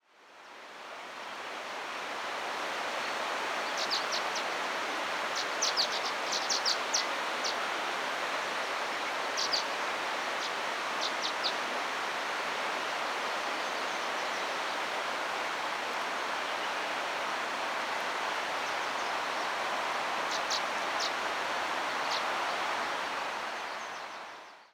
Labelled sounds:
Violet-green Swallow (Tachycineta thalassina)
- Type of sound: flight call
- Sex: female, male
- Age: adult
- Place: Old St Vrain Rd, Boulder Cty, CO, United States
- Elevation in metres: 1700
- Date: 2021-05-14 8:30
- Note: natural vocalization near rock cliff